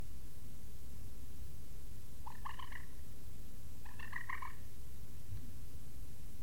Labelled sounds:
Common Moorhen (Gallinula chloropus)
- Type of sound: flight call, nocturnal flight call
- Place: Great Britain (near Hunmanby), North Yorkshire, England, United Kingdom
- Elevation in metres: 60
- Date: 2020-04-10 01:49